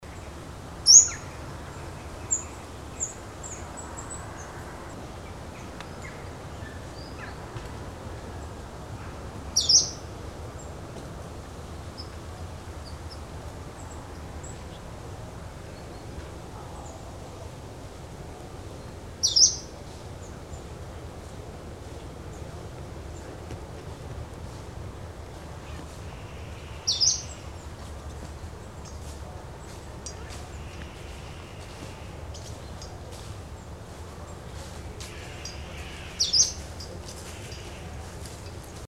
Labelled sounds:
Hume's Leaf Warbler (Phylloscopus humei)
- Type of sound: call
- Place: Geldermalsen, West Betuwe, Gelderland, Netherlands
- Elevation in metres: 10
- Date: 2020-11-29 09:30